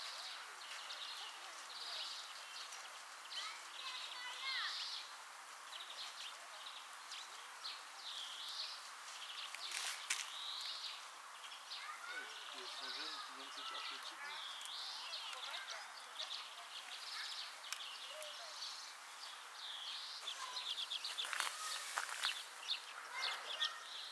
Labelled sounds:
Common Redpoll (Acanthis flammea)